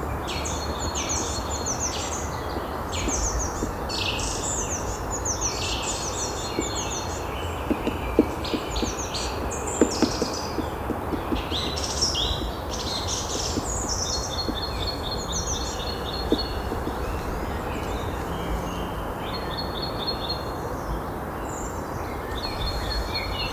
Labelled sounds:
Great Spotted Woodpecker (Dendrocopos major)
- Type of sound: hacken nach nahrung